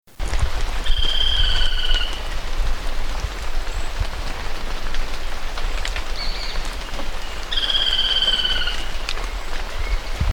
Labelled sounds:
Chestnut-crowned Foliage-gleaner (Automolus rufipileatus)
- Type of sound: song
- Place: Pantiacolla Lodge, Manu, Madre de Dios, Peru
- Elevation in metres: 400
- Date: 2003-09-09